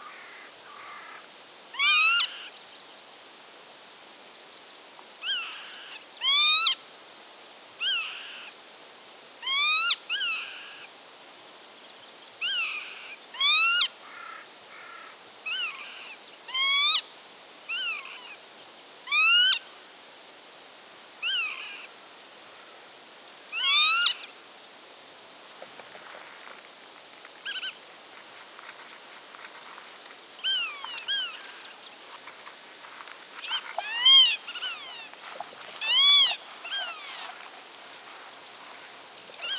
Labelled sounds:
Northern Lapwing (Vanellus vanellus)
- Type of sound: alarm call